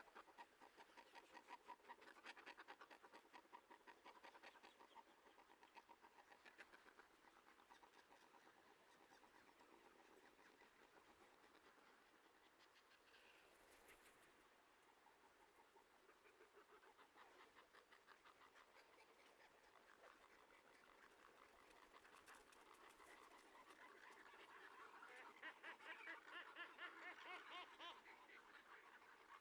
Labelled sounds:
Antarctic Petrel (Thalassoica antarctica)